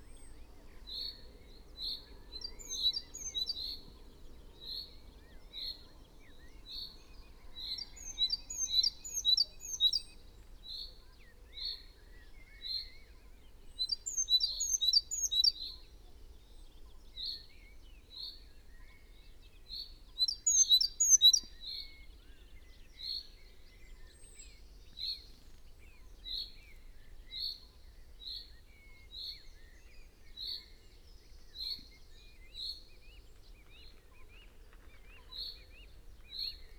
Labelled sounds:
Great Tit (Parus major)
- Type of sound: song